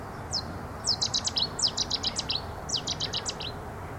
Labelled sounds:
Cetti's Warbler (Cettia cetti)
- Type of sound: song
- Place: Beveren, East Flanders, Flanders, Belgium
- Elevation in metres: 0
- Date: 2014-03-30 14:00